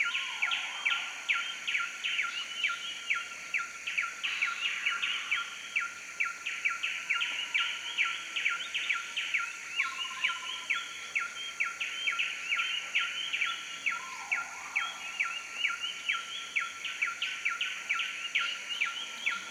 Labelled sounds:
Pin-striped Tit-Babbler (Mixornis gularis)
- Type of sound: song